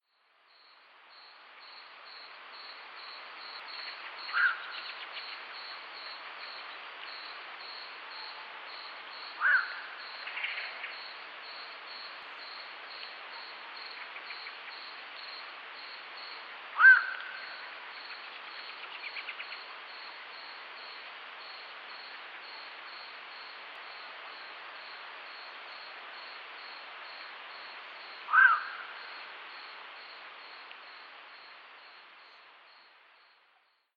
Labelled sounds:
Black-crowned Night Heron (Nycticorax nycticorax)
- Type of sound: flight call
- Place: Isole Tremiti, Foggia, Apulia, Italy
- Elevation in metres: 50
- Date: 2018-11-04 00:30